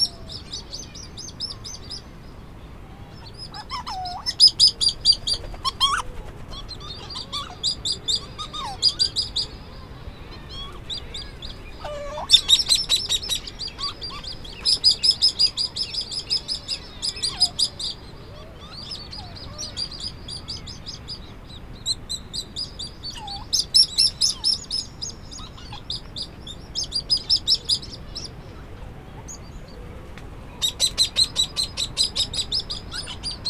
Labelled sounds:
Black-winged Petrel (Pterodroma nigripennis)
- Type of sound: flight call